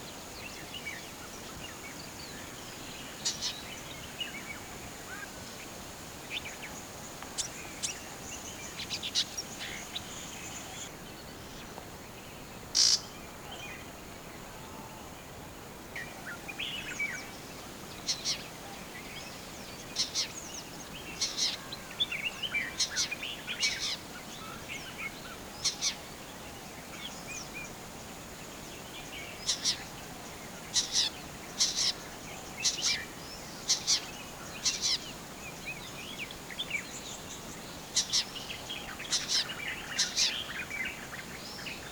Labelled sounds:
Bay-backed Shrike (Lanius vittatus)